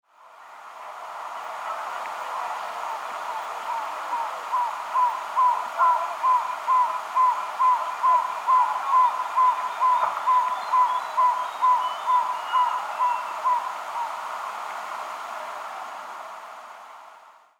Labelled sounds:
African Barred Owlet (Glaucidium capense)
- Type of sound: song
- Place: Mjejane Private Game Reserve, Hectorspruit, Mpumalanga, South Africa
- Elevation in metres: 220
- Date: 2016-06-18 19:30